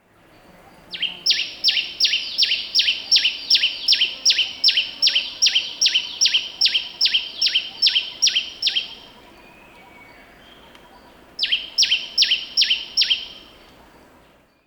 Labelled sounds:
Common Tailorbird (Orthotomus sutorius)
- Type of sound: song
- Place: Huai Kha Khaeng Wildlife Sanctuary, Mae Poen District, Nakhon Sawan, Thailand
- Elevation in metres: 220
- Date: 2014-07-23 09:00